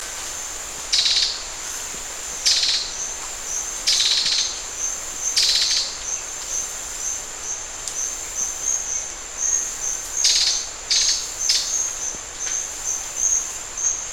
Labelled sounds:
Coraya Wren (Pheugopedius coraya)
- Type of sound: call
- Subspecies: ridgwayi
- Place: Rio Grande area, Bolivar 100 -, Venezuela
- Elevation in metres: 400
- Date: 1994-02-13